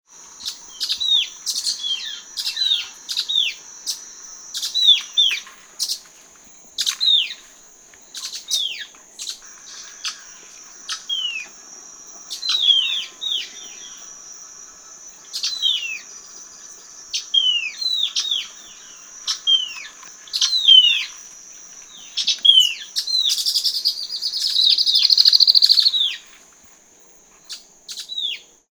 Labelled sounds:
Spot-winged Antbird (Myrmelastes leucostigma)
- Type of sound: call, song
- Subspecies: subplumbeus
- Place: El Para, east of Archidona, Napo, Ecuador
- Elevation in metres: 750
- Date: 2011-01-14 10:20
- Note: Loudest at end of cut